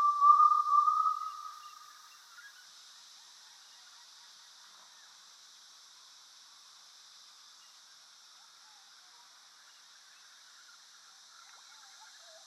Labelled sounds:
Undulated Tinamou (Crypturellus undulatus)
- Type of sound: song